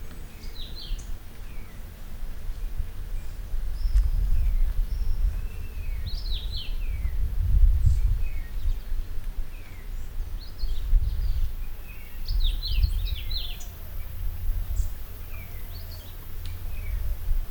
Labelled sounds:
Golden-fronted Greenlet (Pachysylvia aurantiifrons)
- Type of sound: song
- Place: Chagres River by Gamboa bridge, Panama province, Panama
- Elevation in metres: 40
- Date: 2017-03-21 10:24
- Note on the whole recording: Singing in a tree about 5 m from the ground. This is the same bird that sings in the background in XC360765